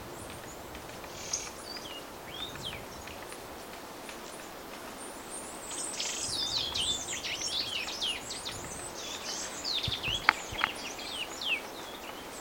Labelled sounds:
Slaty Brushfinch (Atlapetes schistaceus)
- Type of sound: song